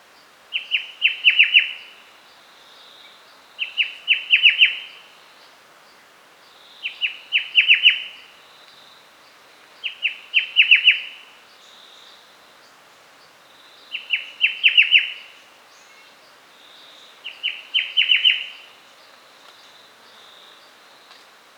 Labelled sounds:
Blyth's Shrike-babbler (Pteruthius aeralatus)
- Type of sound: song